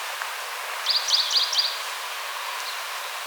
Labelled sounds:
Dusky Warbler (Phylloscopus fuscatus)
- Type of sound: song
- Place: Baikal Ringing Station, Tankhoy, Irkutsk, Russian Federation
- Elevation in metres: 440
- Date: 2018-05-24 05:28